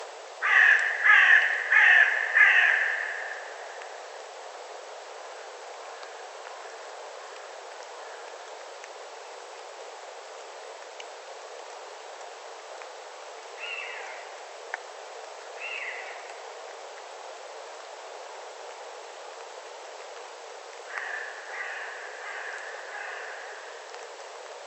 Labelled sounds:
Carrion Crow (Corvus corone)
- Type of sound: call
- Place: Augsburg, Haunstetten-Ost, Siebentischwald, Germany
- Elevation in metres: 500
- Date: 2016-01-01 08:30